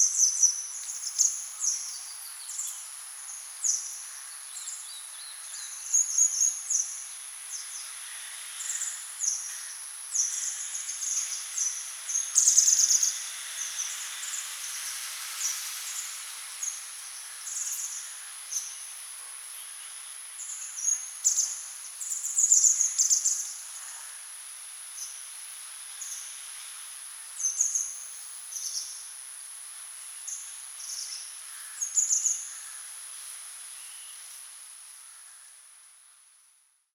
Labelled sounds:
Grey Wagtail (Motacilla cinerea)